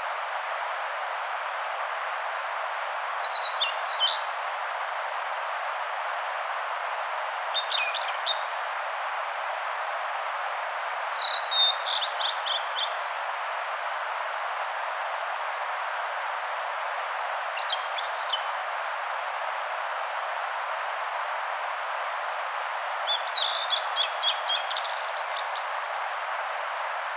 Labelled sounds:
Blue-and-white Flycatcher (Cyanoptila cyanomelana)
- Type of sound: song